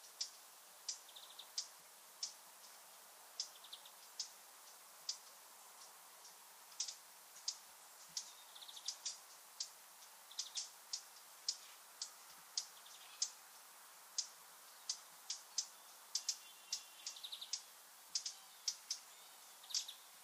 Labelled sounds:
Eurasian Blackcap (Sylvia atricapilla)
- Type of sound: call